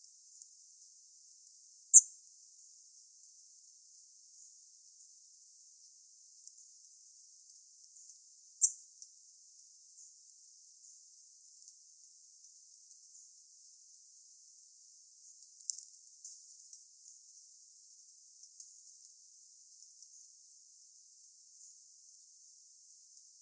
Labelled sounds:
Jamaican Blackbird (Nesopsar nigerrimus)
- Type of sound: call